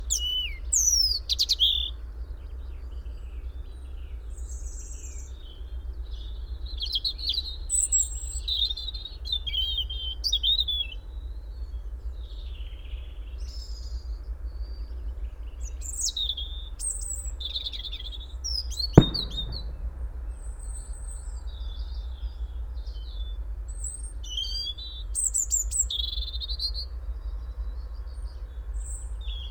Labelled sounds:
European Robin (Erithacus rubecula)
- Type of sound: song
- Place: Ryedale District (near West Lutton), North Yorkshire, England, United Kingdom
- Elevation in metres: 100
- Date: 2018-02-18 07:39